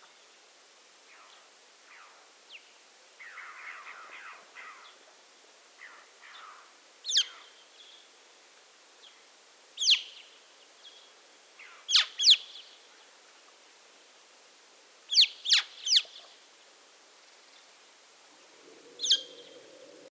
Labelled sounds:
Alpine Chough (Pyrrhocorax graculus)
- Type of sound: song